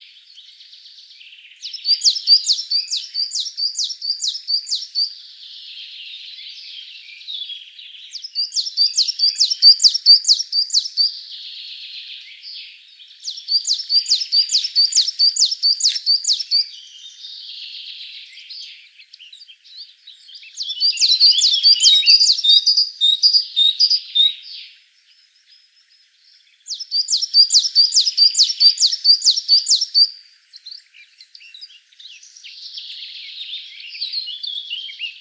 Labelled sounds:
Coal Tit (Periparus ater)
- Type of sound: song
- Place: Germany Augsburg, Bavarian Swabia, Bavaria, Germany
- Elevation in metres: 500
- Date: 2013-05-08 11:00